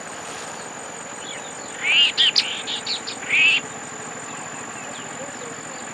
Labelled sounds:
Chestnut-capped Babbler (Timalia pileata)
- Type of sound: call
- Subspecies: smithi
- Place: Mae Ai, Mae Ai District, Chiang Mai, Thailand
- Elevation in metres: 440
- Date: 2024-03-01 16:30